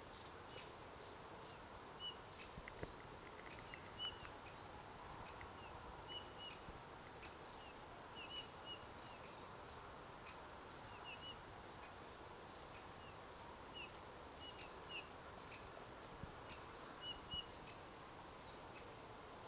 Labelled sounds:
Eurasian Bullfinch (Pyrrhula pyrrhula)
- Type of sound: call